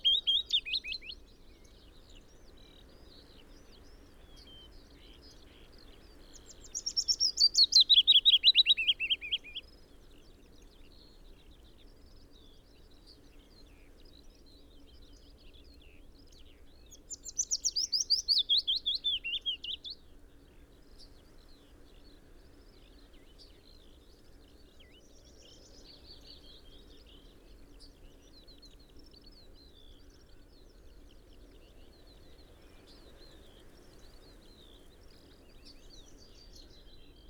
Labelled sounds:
Willow Warbler (Phylloscopus trochilus)
- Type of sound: song